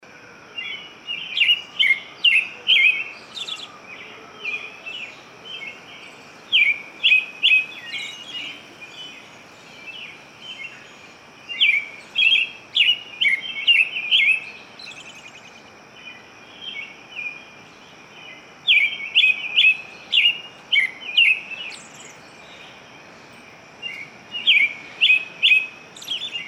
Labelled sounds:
American Robin (Turdus migratorius)
- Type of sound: song
- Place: Central Park, Manhattan, New York City, United States
- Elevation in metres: 20
- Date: 2014-08-01 05:00
- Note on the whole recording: habitat: city park